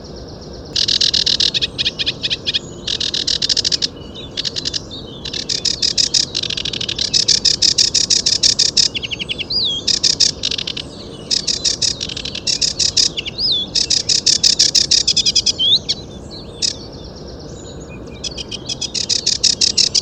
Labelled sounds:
Sedge Warbler (Acrocephalus schoenobaenus)
- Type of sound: song
- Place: Lexmond, Vijfheerenlanden, Utrecht, Netherlands
- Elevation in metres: 0
- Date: 2021-05-31 7:30